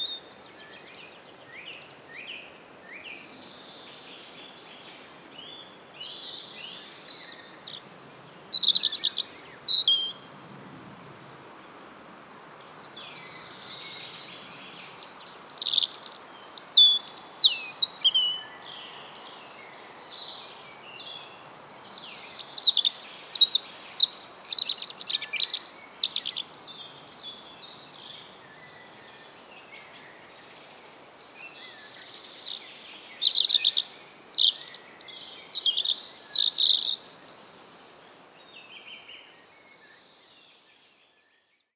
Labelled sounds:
European Robin (Erithacus rubecula)
- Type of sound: song